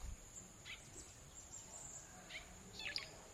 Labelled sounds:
Sri Lanka Swallow (Cecropis hyperythra)
- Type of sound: call, song
- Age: nestling
- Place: Baduraliya Bus Stand (near Kamburawala), Kalutara, Western Province, Sri Lanka
- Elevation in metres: 30
- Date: 2020-03-21 10:00